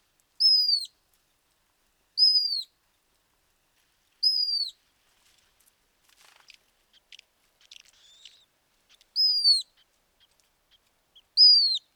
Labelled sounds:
Mouse-colored Thistletail (Asthenes griseomurina)
- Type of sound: call